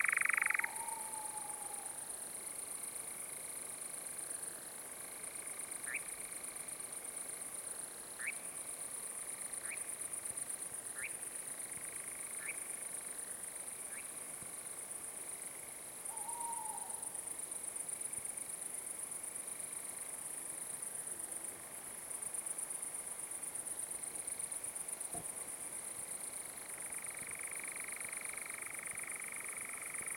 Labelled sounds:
European Nightjar (Caprimulgus europaeus)